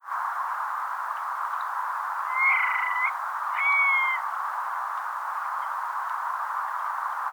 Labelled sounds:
Red-throated Loon (Gavia stellata)
- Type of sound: call
- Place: Offenbach (near Langen), Darmstadt, Hessen, Germany
- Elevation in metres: 100
- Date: 2022-02-05 09:00